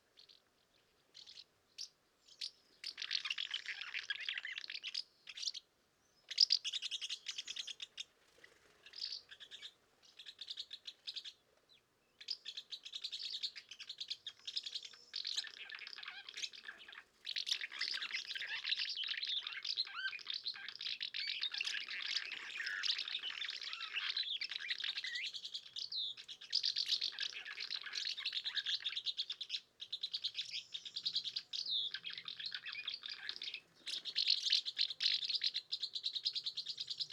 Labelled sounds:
Common House Martin (Delichon urbicum)
- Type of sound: call, flight call, song
- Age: adult
- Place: Vega de Talavera de la Reina (near La Pueblanueva), Toledo, Castile-La Mancha, Spain
- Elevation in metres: 480
- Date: 2022-04-30 18:00
- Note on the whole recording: Breeding colony located in an agricultural building in the middle of the field. Songs of house martins flying towards and entering the nest